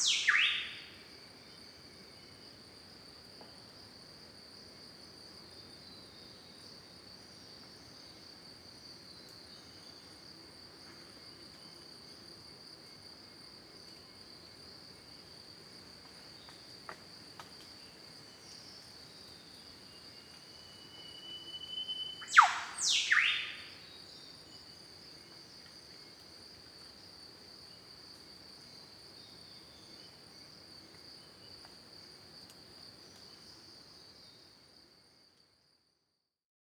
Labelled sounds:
Eastern Whipbird (Psophodes olivaceus)
- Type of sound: song